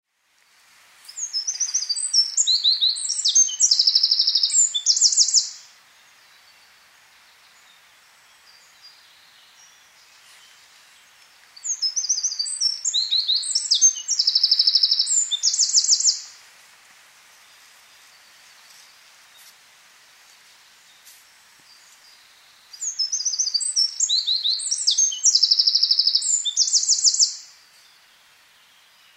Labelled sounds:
Eurasian Wren (Troglodytes troglodytes)
- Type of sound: song
- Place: Clingendael Sterrebos e.o, Wassenaar, ZH, Netherlands
- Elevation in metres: 0
- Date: 2013-05-22 06:10
- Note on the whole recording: Recording distance c 20m. [52.101, 4.336]